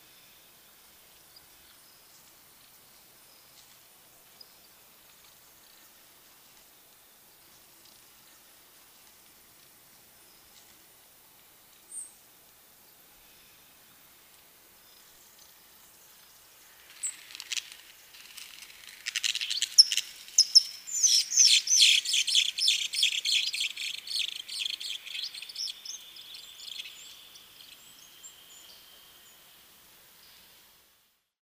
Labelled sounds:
California Towhee (Melozone crissalis)